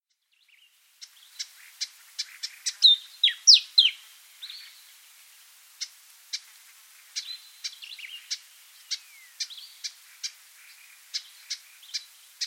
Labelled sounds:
Grey Sunbird (Cyanomitra veroxii)
- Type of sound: call, song
- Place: Kowie River valley, Bathurst District, Eastern Cape, South Africa
- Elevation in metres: 110
- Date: 2021-05-22 09:40
- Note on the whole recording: Calling from a valley in riverine bush. Main song, with contact calls in between, alters slightly after a while